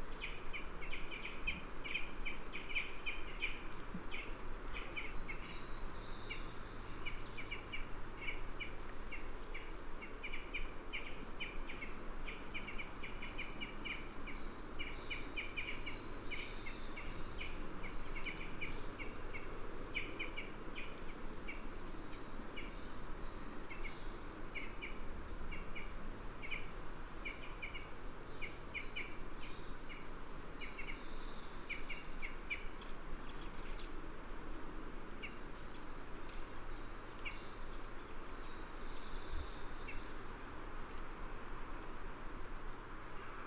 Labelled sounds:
Red Crossbill (Loxia curvirostra)
- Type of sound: flight call